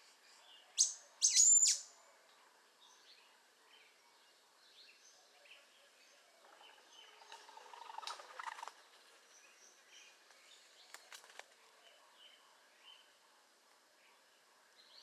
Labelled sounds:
Sulphur-bellied Flycatcher (Myiodynastes luteiventris)
- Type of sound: call